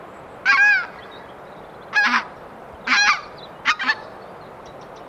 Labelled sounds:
Greater White-fronted Goose (Anser albifrons)
- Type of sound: call
- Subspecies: flavirostris
- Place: Carn Friars Farm, St Mary's, Isles of Scilly, England, United Kingdom
- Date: 2013-03-06 17:04
- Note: Group of 6 birds (all second cal-y spring) foraging in grassy field: same as XC118578. These birds were flushed by a dog walker and having returned to same field, they became rather vocal, though bouts of calls were rather sporadic and not sustained. Recording unedited other than to remove long periods of silence. The rather loud 'rushing' sound in the background is a combination of wind and sea